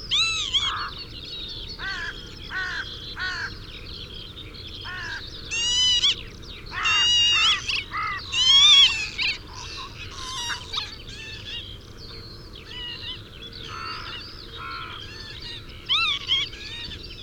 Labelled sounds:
Northern Lapwing (Vanellus vanellus)